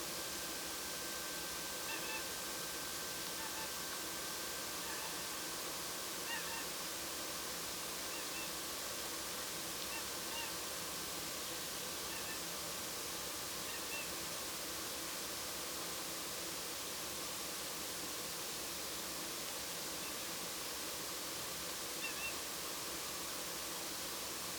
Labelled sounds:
Eurasian Coot (Fulica atra)
- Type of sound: nocturnal flight call
- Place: Premià de Mar, Spain
- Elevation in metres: 0
- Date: 2021-04-25 03:30